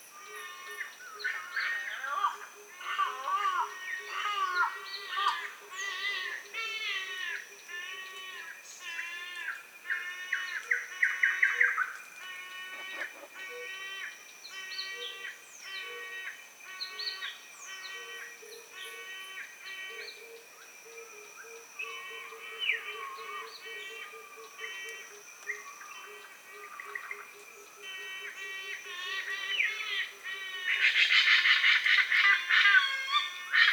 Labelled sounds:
Yellow-casqued Hornbill (Ceratogymna elata)